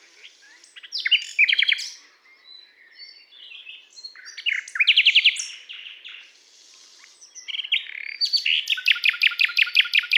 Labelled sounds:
Common Nightingale (Luscinia megarhynchos)
- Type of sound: song